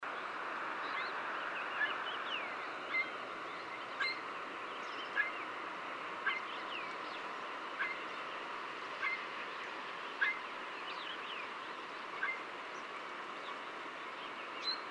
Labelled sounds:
Tibetan Eared Pheasant (Crossoptilon harmani)
- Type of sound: call
- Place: Monastery south of Lhasa, China
- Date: 2019-07-24 07:30